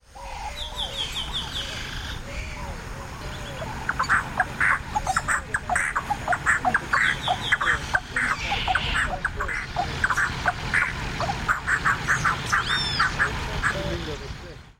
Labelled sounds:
Bicolored Wren (Campylorhynchus griseus)
- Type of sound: song
- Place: Modulos de Apure, Venezuela
- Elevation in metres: 90
- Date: 2008-04-30 00:00